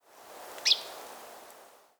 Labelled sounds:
Common Chaffinch (Fringilla coelebs)
- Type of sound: call
- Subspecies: spodiogenys
- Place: Forêt de Teboursouk, Teboursouk, Beja, Tunisia
- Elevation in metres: 460
- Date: 2016-02-05 15:05